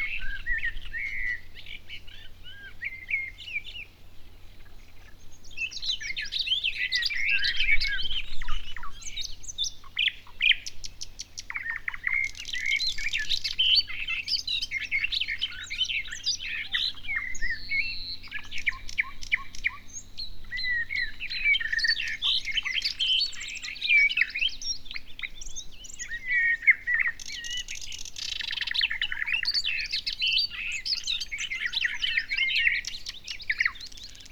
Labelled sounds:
Barred Warbler (Curruca nisoria)
- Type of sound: song